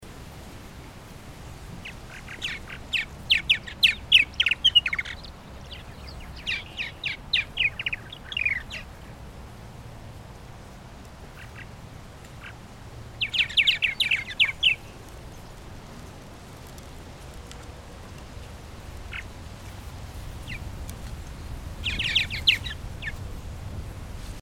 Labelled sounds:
Purple Martin (Progne subis)
- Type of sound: call
- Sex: female, male
- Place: Galen (near Seneca Falls), Wayne County, New York, United States
- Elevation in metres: 120
- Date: 2018-06-15 07:30